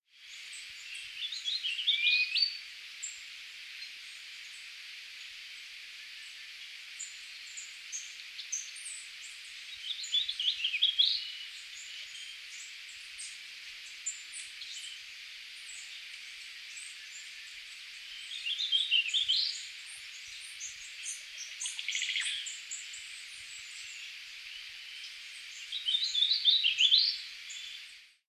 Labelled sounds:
Brown-capped Vireo (Vireo leucophrys)
- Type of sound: song
- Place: Villa Rica-Oxapampa road, Pasco, Peru
- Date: 2008-08-03 12:30
- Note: ID certainty 90%. (Archiv. tape 536 side A track 161 seq. A)